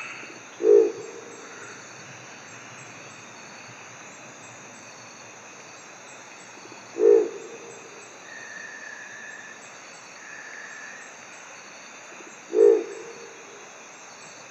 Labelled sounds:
Crested Owl (Lophostrix cristata)
- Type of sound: song